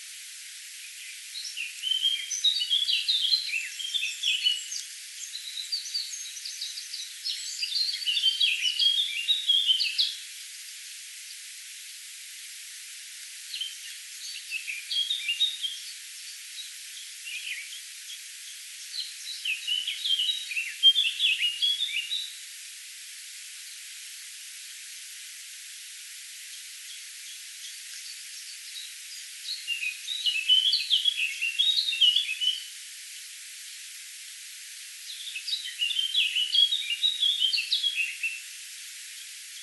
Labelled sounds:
Eurasian Blackcap (Sylvia atricapilla)
- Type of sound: song